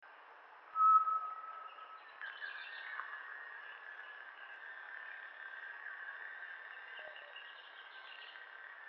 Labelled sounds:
Grey Tinamou (Tinamus tao)
- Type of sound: song
- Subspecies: kleei
- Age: adult
- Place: Refugio Volcanes, Samaipata, Florida, Santa Cruz Department, Bolivia
- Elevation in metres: 1100
- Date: 2021-11-24 10:05